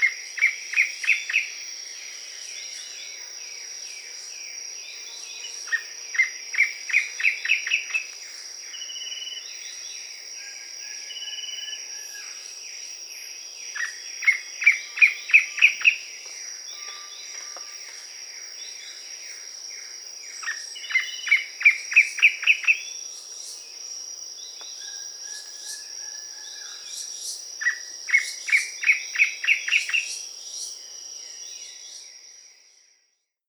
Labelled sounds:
Black Antbird (Cercomacroides serva)
- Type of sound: song